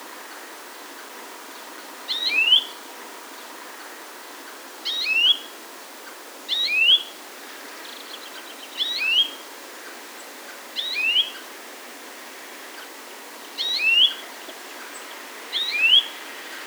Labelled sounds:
European Greenfinch (Chloris chloris)
- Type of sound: call
- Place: Mammendorf, Oberbayern, Bayern, Germany
- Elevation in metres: 550
- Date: 2018-05-05 07:00